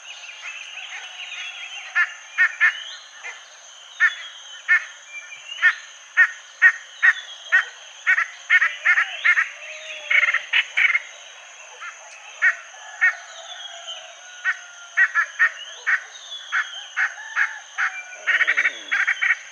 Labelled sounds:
Yellow-bellied Greenbul (Chlorocichla flaviventris)
- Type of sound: dawn song